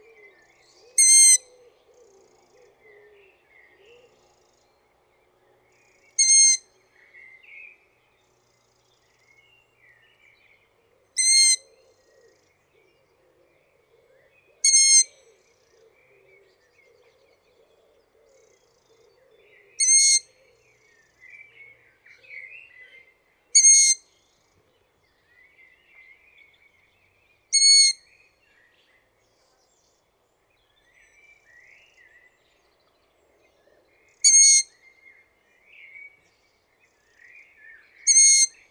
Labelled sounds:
Long-eared Owl (Asio otus)